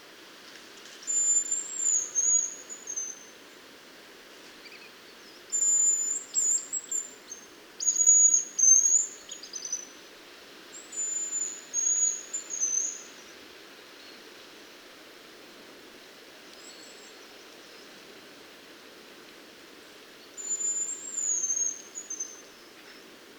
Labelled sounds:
Hazel Grouse (Tetrastes bonasia)